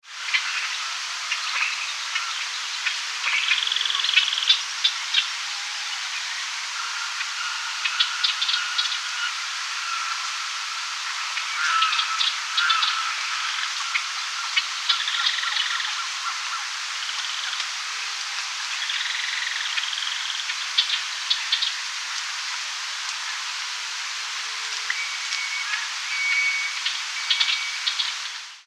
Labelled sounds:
Ticking Doradito (Pseudocolopteryx citreola)
- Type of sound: second song?
- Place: Rio Carapari, Tartagal, Salta, Argentina
- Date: 2005-09-10